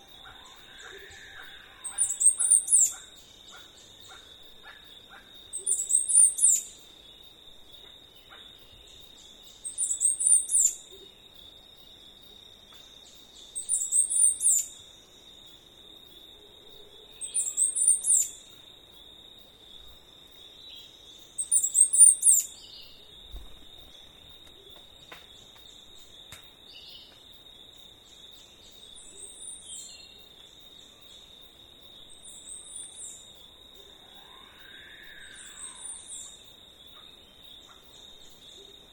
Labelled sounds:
Chestnut-capped Brushfinch (Arremon brunneinucha)
- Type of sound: song